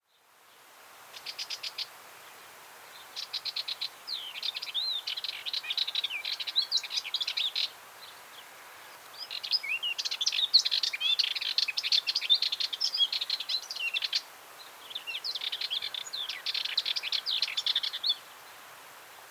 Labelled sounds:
Sardinian Warbler (Curruca melanocephala)
- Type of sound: song
- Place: Sentina Natural Regional Reserve, San Benedetto del Tronto, AP, Italy
- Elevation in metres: 0
- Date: 2017-04-26 14:00
- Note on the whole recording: Singing in a large bramble bush, at 0:34 a blackcap passing in flight and singing over the sardinian. In backgrouind green frogs and green toads